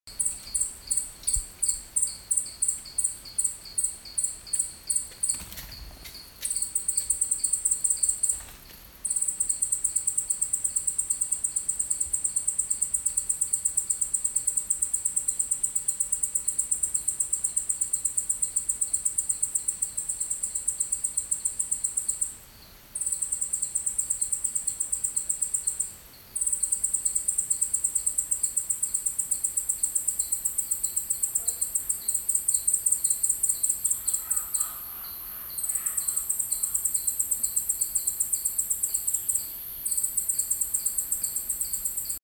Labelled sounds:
Forest Fody (Foudia omissa)
- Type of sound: call
- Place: Vohiparara Section, Ranomafana National Park, Madagascar
- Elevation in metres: 1100
- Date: 2021-01-12 10:40
- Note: Nearly all of the birds in Ranomafana that I saw well on this visit showed some evidence of hybridization with Red Fody